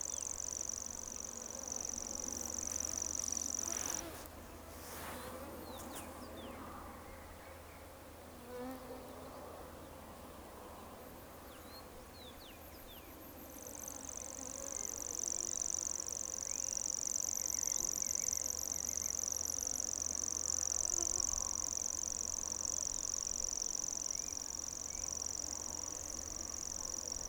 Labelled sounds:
Common Grasshopper Warbler (Locustella naevia)
- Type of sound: song